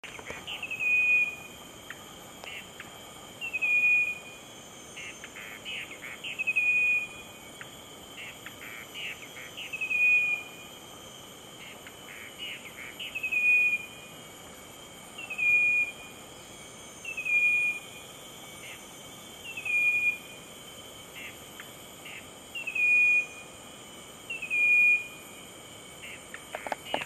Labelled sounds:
Striped Wren-Babbler (Kenopia striata)
- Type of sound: song
- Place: Lenggor Forest, Johor, Malaysia
- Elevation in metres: 50
- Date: 2019-09-19 13:30